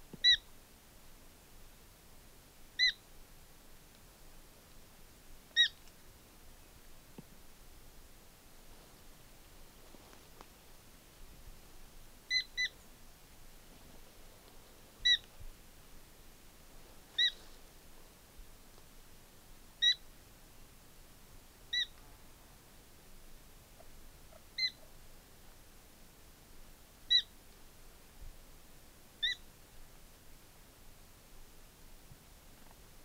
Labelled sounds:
Mouse-colored Tapaculo (Scytalopus speluncae)
- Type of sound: call